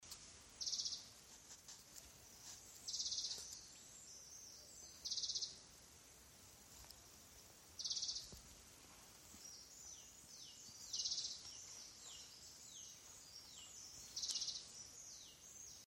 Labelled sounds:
Ultramarine Flycatcher (Ficedula superciliaris)
- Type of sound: call
- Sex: female
- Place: Bondla Wildlife Sanctuary, North Goa, Goa, India
- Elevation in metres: 320
- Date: 2018-01-27 11:00